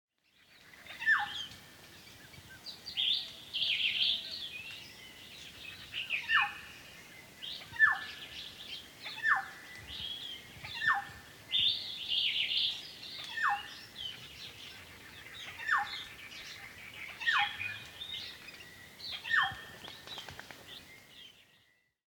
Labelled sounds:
Black-headed Oriole (Oriolus larvatus)
- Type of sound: song
- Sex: male
- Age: adult
- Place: Mbona Private Nature Reserve, Wartburg district, KwaZulu-Natal, South Africa
- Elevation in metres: 1300
- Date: 1995-11-04 17:00
- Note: Male singing from tree at edge of Afromontane mistbelt forest. Mournful, rising calls of Plaintive Rain Frog, as well as loud wing claps of an African Olive Pigeon Columba arquatrix as it takes flight, are also audible. Original recording analogue; converted to digital. Recording modified slightly, using high pass filtering and normalization